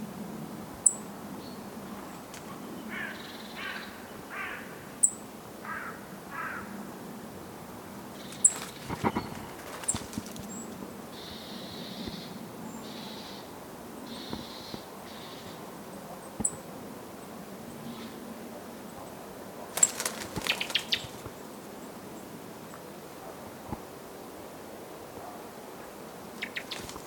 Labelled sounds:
Song Thrush (Turdus philomelos)
- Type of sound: alarm call, call
- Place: Cork, County Cork, Ireland
- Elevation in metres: 30
- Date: 2017-12-01 14:30
- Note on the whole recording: 'Tsip' and chacking calls heard from a perched bird which fed from a Holly bush